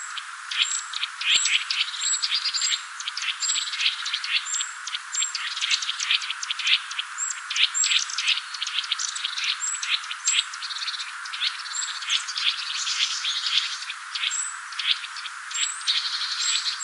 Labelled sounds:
Eurasian Nuthatch (Sitta europaea)
- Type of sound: excited(?) alarmcall